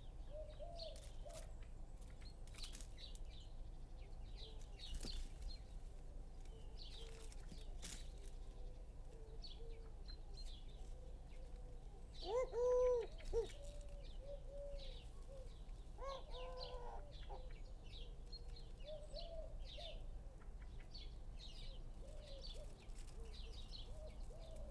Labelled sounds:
Eurasian Collared Dove (Streptopelia decaocto)